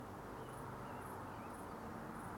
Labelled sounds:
Sandwich Tern (Thalasseus sandvicensis)
- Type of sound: nocturnal flight call
- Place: Arrondissement de Saint-Brieuc (near Saint-Brieuc), Côtes-d'Armor, Bretagne, France
- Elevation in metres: 100
- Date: 2022-08-17 00:00